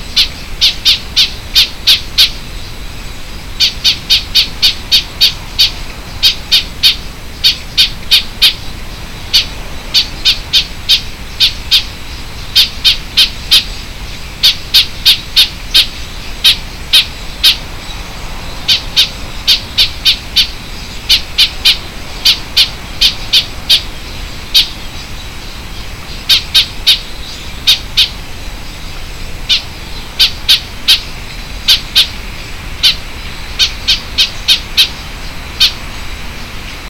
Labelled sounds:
Bell's Vireo (Vireo bellii)
- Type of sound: call